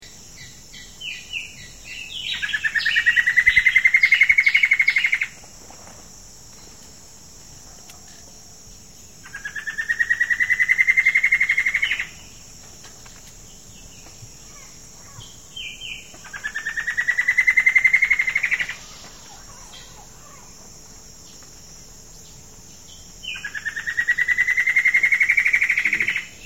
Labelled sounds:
Plumbeous Antbird (Myrmeciza hyperythra)
- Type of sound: song
- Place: Behind the aserraderos, Riberalta, Beni, Bolivia
- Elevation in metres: 135
- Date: 1995-06-14 8:00